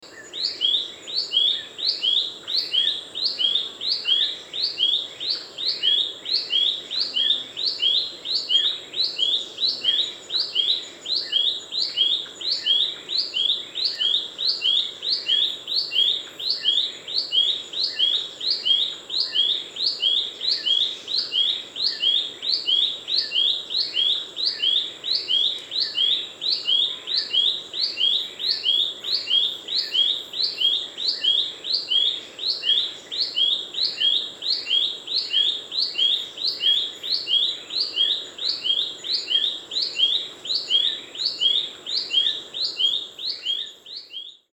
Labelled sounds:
Buff-breasted Babbler (Pellorneum tickelli)
- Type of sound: song
- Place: Cat Tien National Park, Cochinchina, Vietnam
- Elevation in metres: 70
- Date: 2013-01-01 17:07